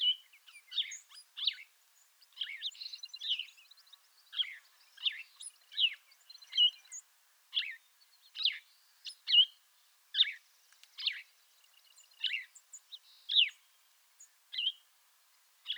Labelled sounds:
Grey Vireo (Vireo vicinior)
- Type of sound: song